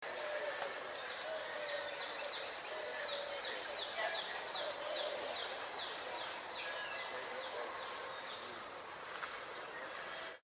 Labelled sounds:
Long-tailed Tit (Aegithalos caudatus)
- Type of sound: song
- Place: Jardí Botànic de la Universitat de València, Comunidad Valenciana, Spain
- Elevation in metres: 20
- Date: 2019-06-23 16:42